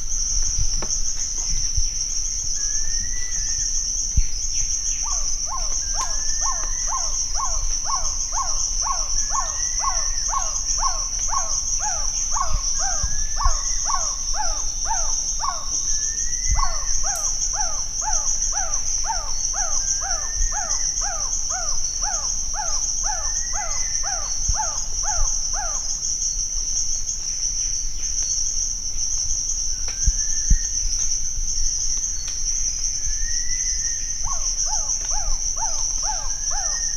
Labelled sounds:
Black-tailed Trogon (Trogon melanurus)
- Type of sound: song